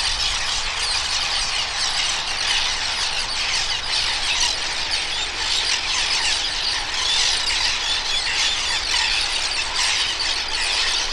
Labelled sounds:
White-fronted Tern (Sterna striata)
- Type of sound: call